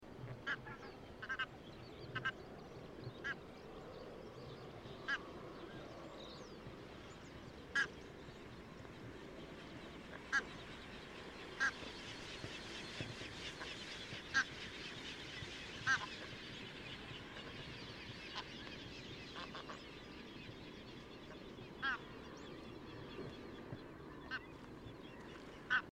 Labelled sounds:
Pink-footed Goose (Anser brachyrhynchus)
- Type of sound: flight call
- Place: Great Britain (near Burnham Overy Staithe), Norfolk, England, United Kingdom
- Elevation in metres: 10
- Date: 2019-10-18 08:00